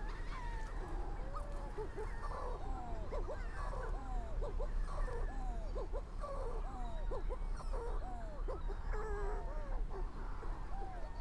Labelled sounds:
Manx Shearwater (Puffinus puffinus)
- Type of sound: call